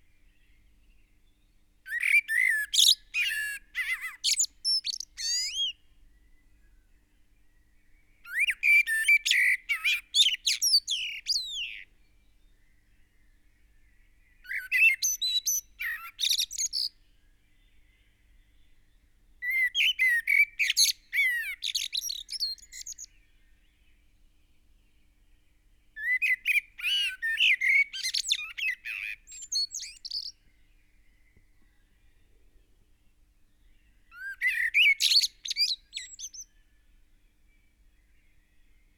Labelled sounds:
Common Blackbird (Turdus merula)
- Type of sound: song